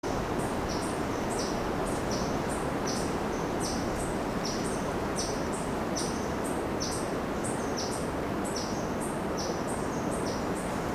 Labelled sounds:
Green-crowned Brilliant (Heliodoxa jacula)
- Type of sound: song
- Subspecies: henryi
- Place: Monteverde, Provincia de Guanacaste, Costa Rica
- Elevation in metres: 1600
- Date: 2017-01-15 08:30